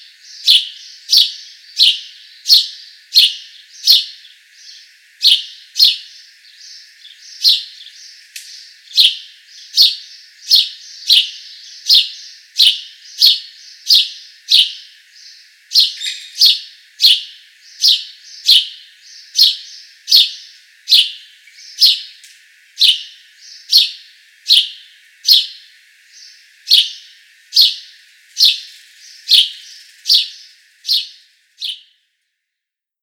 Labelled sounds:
House Sparrow (Passer domesticus)
- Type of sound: song